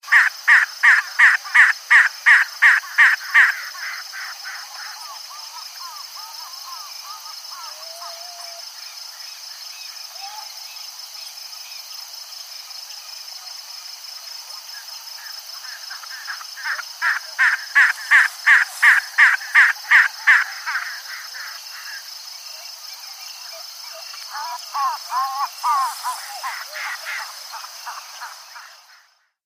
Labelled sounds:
Giant Snipe (Gallinago undulata)
- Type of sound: flight call, song
- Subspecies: gigantea
- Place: 'Snipe Spot', Cachoeiras de Macacu, RJ, Brazil
- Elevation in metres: 30
- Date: 2015-08-28 18:15